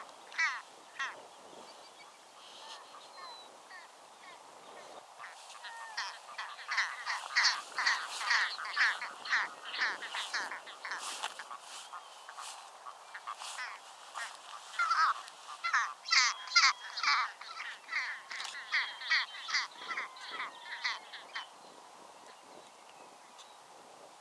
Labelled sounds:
Great Skua (Stercorarius skua)
- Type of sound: call